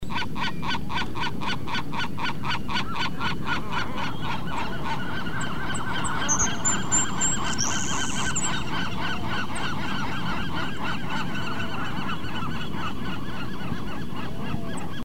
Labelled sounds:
Western Gull (Larus occidentalis)
- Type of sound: call
- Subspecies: wymani
- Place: Adolfo López Mateos, Comondú Municipality, Baja California Sur, Mexico
- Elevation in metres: 0
- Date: 2007-03-18 07:30
- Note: rumble of a fish processing plant